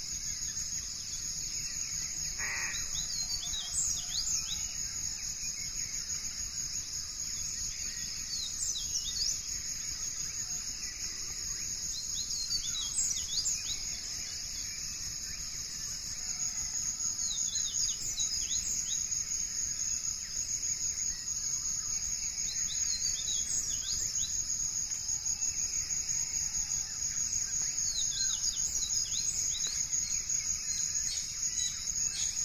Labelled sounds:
Black-crowned White-eye (Zosterops atrifrons)
- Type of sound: dawn song